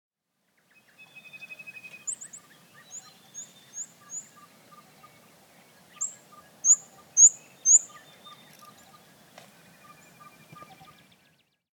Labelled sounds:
Chestnut-breasted Quail-thrush (Cinclosoma castaneothorax)
- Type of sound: call
- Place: Paroo Darling National Park, New South Wales, Australia
- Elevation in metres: 120
- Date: 2021-10-03 08:00
- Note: High-pitched notes